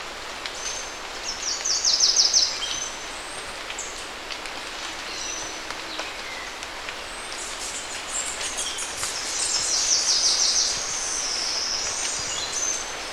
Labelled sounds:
Slate-throated Whitestart (Myioborus miniatus)
- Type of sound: song
- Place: San Isidro lodge, Napo, Ecuador
- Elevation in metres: 1800
- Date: 2006-02-20 11:00
- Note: ID certainty 100%. (Archiv. tape 193 side B track 43 seq. A)